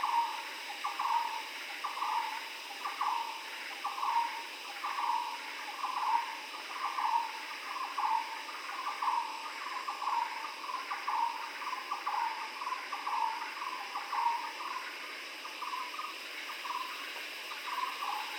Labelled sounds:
Black-browed Barbet (Psilopogon oorti)
- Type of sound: song